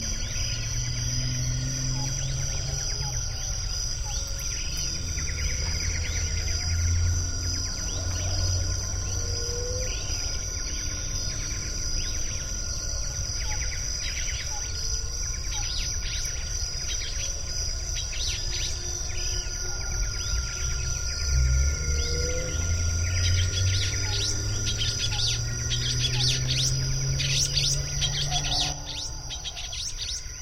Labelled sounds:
Amazonian Antpitta (Hylopezus berlepschi)
- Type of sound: song
- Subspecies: berlepschi
- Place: Bacia 69, Santarem, PA, Brazil
- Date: 2011-01-10 06:00
- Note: pasture